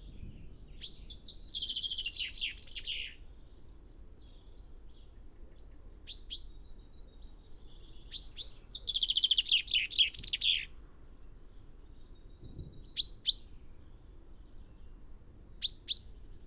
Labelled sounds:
Common Chaffinch (Fringilla coelebs)